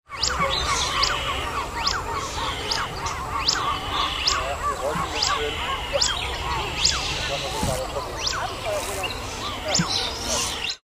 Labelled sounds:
Common Shelduck (Tadorna tadorna)
- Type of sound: alarm call
- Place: Cavallino-Treporti (near Lio Piccolo), Città Metropolitana di Venezia, Veneto, Italy
- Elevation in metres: 0
- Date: 2018-06-26 14:45